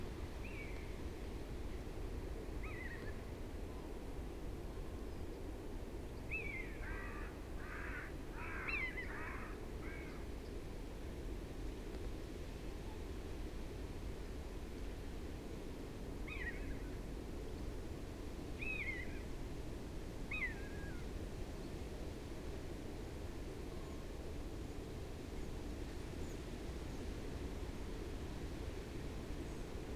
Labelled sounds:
Common Buzzard (Buteo buteo)
- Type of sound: flight call
- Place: Ryedale District (near West Lutton), North Yorkshire, England, United Kingdom
- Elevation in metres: 100
- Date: 2015-11-28 08:09